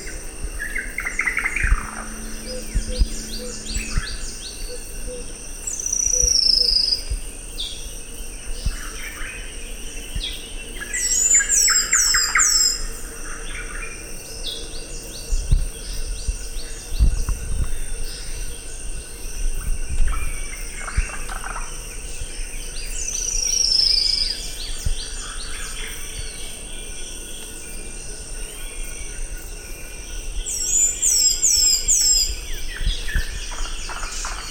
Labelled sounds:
Dusky-blue Flycatcher (Muscicapa comitata)
- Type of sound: song